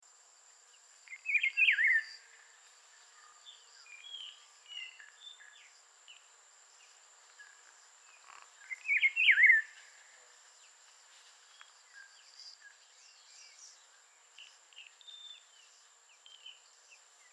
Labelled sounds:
Rufous-browed Peppershrike (Cyclarhis gujanensis)
- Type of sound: song
- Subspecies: gujanensis
- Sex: male
- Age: adult
- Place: Barba Azul Nature Reserve, Beni, Bolivia
- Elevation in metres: 150
- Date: 2021-11-12 07:24
- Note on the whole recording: not seen; in forest island in savannah